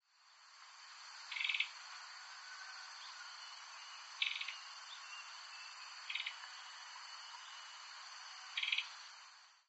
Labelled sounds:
Yellow-rumped Flycatcher (Ficedula zanthopygia)
- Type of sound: call
- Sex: male
- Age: adult
- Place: Sungai Congkak, Selangor, Malaysia
- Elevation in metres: 150
- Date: 2021-03-04 10:00